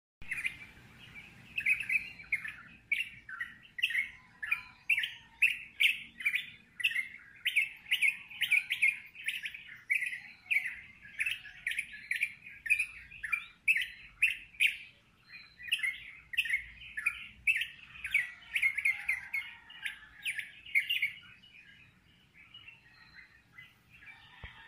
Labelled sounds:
Yellow-vented Bulbul (Pycnonotus goiavier)
- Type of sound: song
- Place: Davao City, Davao del Sur, Davao Region, Philippines
- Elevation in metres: 3
- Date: 2019-05-29 05:00
- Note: Just before dawn, perched about 2 meters away from me and unbothered!